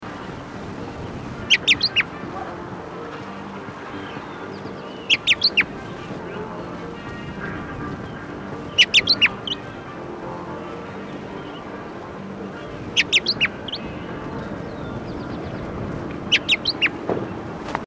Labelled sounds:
Diuca Finch (Diuca diuca)
- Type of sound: call
- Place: El Chaltén, Lago Argentino Department, Santa Cruz, Argentina
- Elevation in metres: 420
- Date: 2020-01-05 17:00